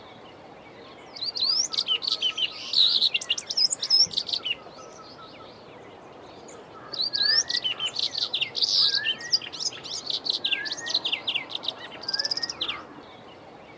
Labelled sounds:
Brimstone Canary (Crithagra sulphurata)
- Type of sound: song
- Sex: male
- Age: adult
- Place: Makana Local Municipality (near Grahamstown), Western District, Eastern Cape, South Africa
- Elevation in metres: 600
- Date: 2019-10-25 10:30
- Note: Adult bird seen singing from the top of a dry bush overlooking a deep valley in the early morning in late spring